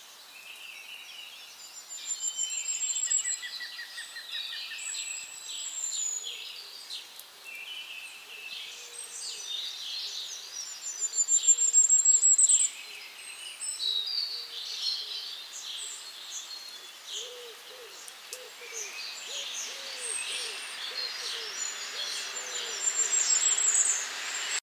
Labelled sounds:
Common Firecrest (Regulus ignicapilla)
- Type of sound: song